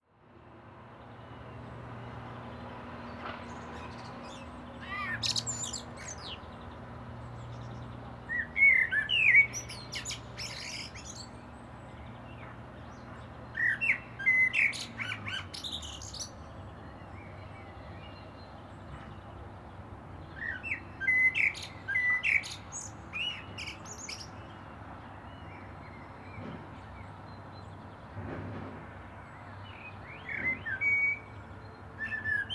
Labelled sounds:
Common Blackbird (Turdus merula)
- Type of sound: song
- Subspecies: merula
- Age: adult
- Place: Hochdorf / Enz, Baden-Württemberg, Germany
- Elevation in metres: 360
- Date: 2022-03-16 08:36